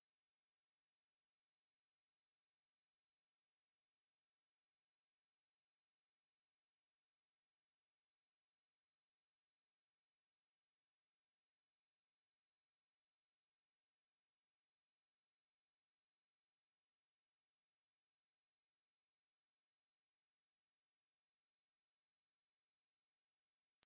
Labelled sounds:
Pectoral Sparrow (Arremon taciturnus)
- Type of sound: song